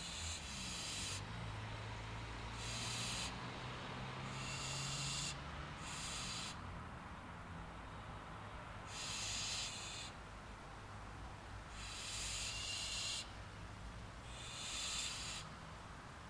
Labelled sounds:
Western Barn Owl (Tyto alba)